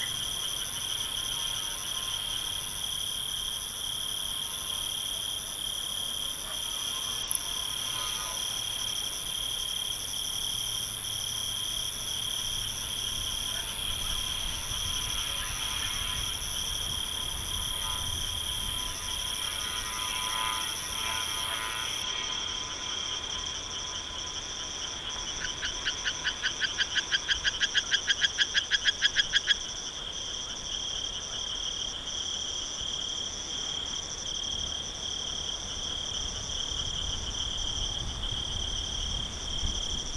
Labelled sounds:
Large Conehead (Ruspolia nitidula)
- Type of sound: calling song